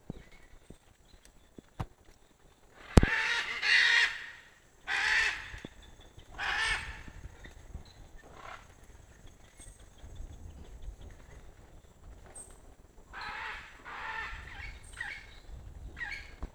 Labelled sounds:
Scarlet Macaw (Ara macao)
- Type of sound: flight call
- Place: Reserva Natural Maquenque, Costa Rica
- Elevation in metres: 50
- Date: 2023-08-18 07:30